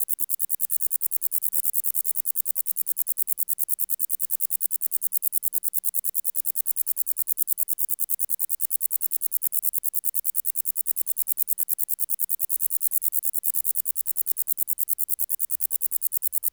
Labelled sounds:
Croatian Meadow Bush-cricket (Bicolorana kraussi)
- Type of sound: calling song